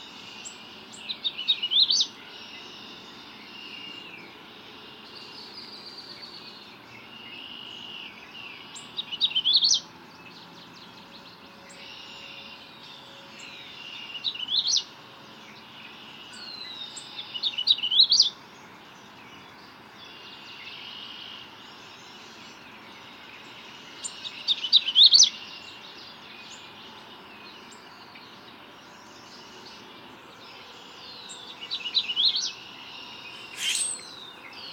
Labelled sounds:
Magnolia Warbler (Setophaga magnolia)
- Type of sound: song